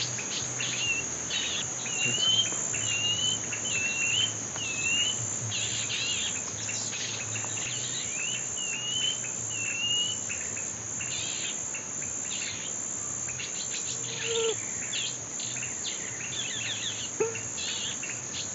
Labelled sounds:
White-bellied Seedeater (Sporophila leucoptera)
- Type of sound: call, song
- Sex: male
- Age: adult, uncertain
- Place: Parque Nacional de Ilha Grande, São Jorge do Patrocínio, Paraná., Brazil
- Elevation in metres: 380
- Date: 2020-10-04 10:00